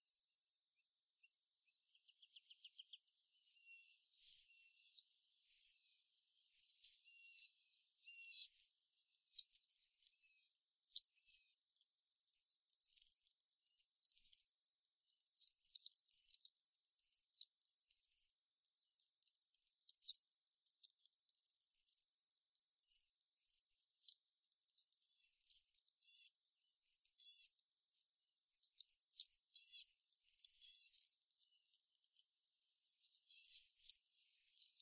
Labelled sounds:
Cedar Waxwing (Bombycilla cedrorum)
- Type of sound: call